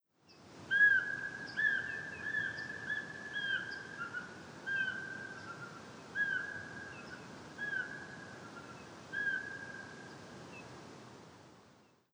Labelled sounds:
Eurasian Pygmy Owl (Glaucidium passerinum)
- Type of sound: song
- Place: Överrödå, Umeå, Västerbottens län, Sweden
- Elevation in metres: 280
- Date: 2022-01-24 07:00